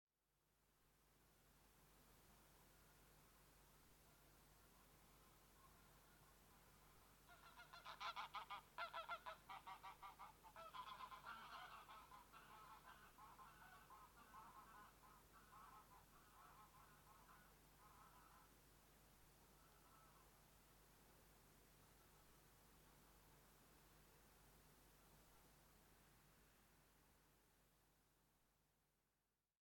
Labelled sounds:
Greylag Goose (Anser anser)
- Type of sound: nocturnal flight call
- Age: adult
- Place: Rùm, Highland Council, Scotland, United Kingdom
- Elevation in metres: 10
- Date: 2023-01-01 00:59